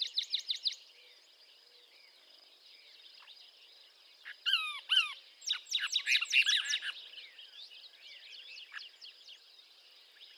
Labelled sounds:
Canyon Towhee (Melozone fusca)
- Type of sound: dawn song